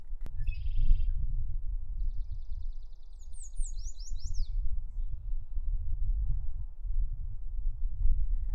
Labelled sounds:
American Yellow Warbler (Setophaga aestiva)
- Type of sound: song
- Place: Niven Lake Park (near Yellowknife), Fort Smith Region, Northwest Territories, Canada
- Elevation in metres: 180
- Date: 2019-05-26 08:00